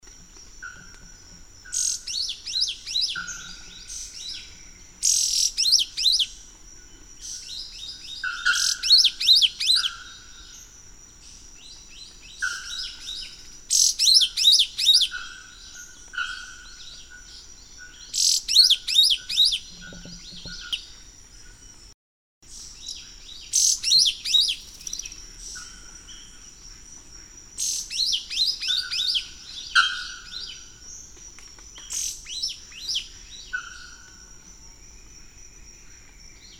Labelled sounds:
Yellow-green Grosbeak (Caryothraustes canadensis)
- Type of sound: song
- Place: Camamu, BA. Near Orojó, Brazil
- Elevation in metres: 160
- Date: 2001-11-04 06:11